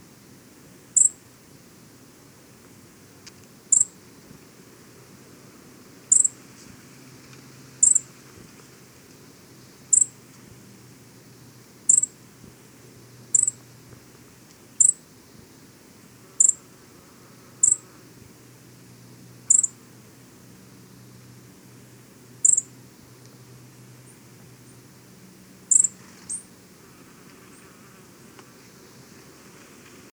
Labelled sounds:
Sapphire-vented Puffleg (Eriocnemis luciani)
- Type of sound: call